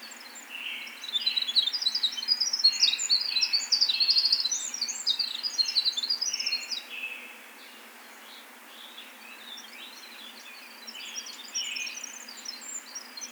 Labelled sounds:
Winter Wren (Troglodytes hiemalis)
- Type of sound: song